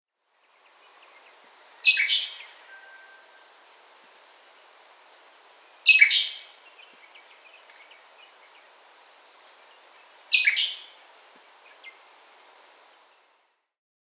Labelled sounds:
Crescent Honeyeater (Phylidonyris pyrrhopterus)
- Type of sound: song
- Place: Cradle Mountain, Kentish Council, Tasmania, Australia
- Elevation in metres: 900
- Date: 2020-11-26 16:30